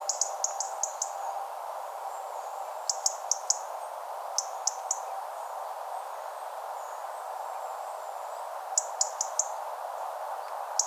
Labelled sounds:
European Robin (Erithacus rubecula)
- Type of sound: 'schnickern'
- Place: Siebentischwald, Augsburg, Bavarian Swabia, Bavaria, Germany
- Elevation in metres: 500
- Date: 2014-08-25 08:00